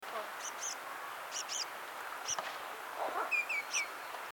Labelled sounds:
Mekong Wagtail (Motacilla samveasnae)
- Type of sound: call
- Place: Don Khone, Laos
- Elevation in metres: 150
- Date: 2008-12-20 16:00